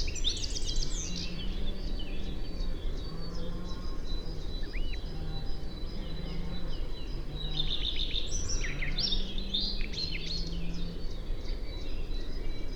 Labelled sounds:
Common Redstart (Phoenicurus phoenicurus)
- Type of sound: song